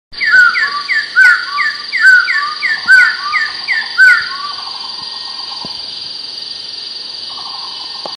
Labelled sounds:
Hainan Partridge (Arborophila ardens)
- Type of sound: song
- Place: Jianfengling Nature Reserve, Hainan Island, China
- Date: 2013-06-06